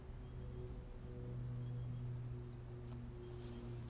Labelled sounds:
Spotted Pardalote (Pardalotus punctatus)
- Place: Cangai, Clarence Valley Council, New South Wales, Australia
- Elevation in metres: 180
- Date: 2022-07-13 08:00
- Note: Dry sclerophyll forest with wet gullies, intensely burnt in 2019 wildfire. Now regenerating with dense understorey of poison peach (Trema aspera). No cloud cover, rain or wind